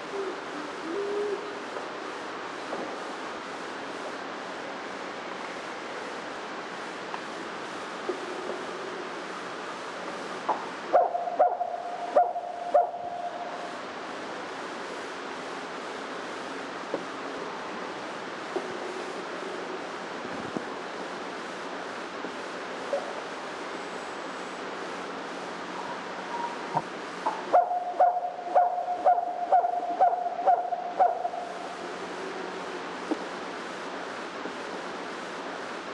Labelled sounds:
Sungrebe (Heliornis fulica)